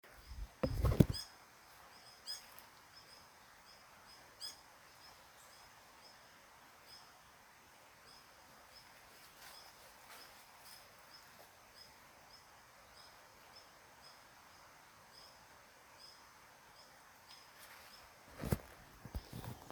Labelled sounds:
Green Hermit (Phaethornis guy)
- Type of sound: call
- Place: Hotel Tinamú Birding Nature Reserve, Colombia
- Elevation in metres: 1000
- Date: 2023-06-23 12:32